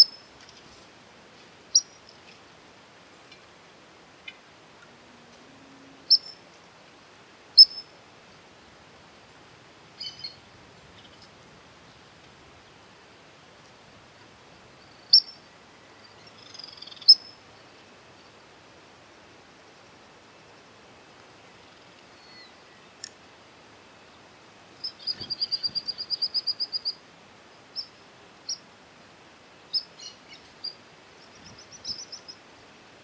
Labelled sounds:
Solitary Sandpiper (Tringa solitaria)
- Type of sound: song